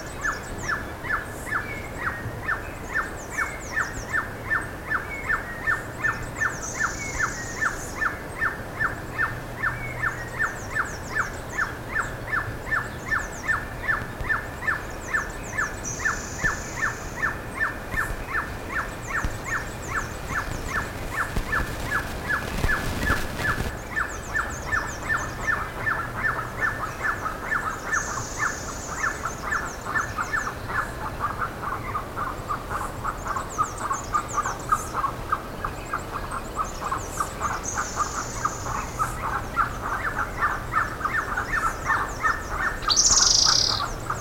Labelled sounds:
Andean Guan (Penelope montagnii)
- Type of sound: call